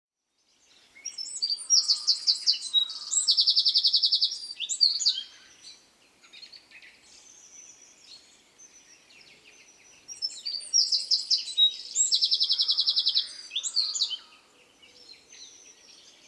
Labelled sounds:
Eurasian Wren (Troglodytes troglodytes)
- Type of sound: song
- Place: Le Bousquet, Aude, Occitanie, France
- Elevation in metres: 1400
- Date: 2024-02-18 07:50